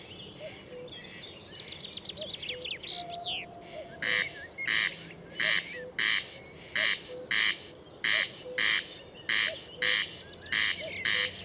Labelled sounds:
Corn Crake (Crex crex)
- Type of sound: song